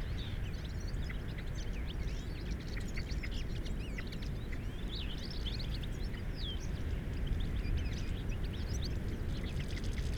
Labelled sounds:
European Goldfinch (Carduelis carduelis)